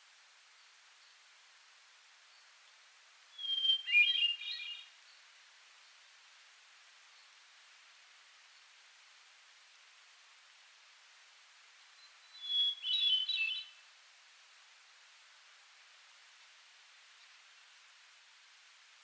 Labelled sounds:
Hermit Thrush (Catharus guttatus)
- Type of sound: song